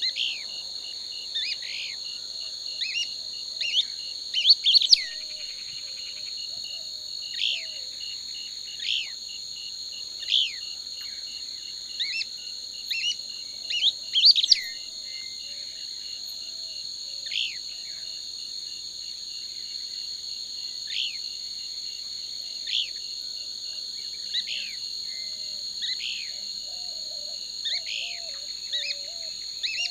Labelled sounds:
Couch's Kingbird (Tyrannus couchii)
- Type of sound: dawn song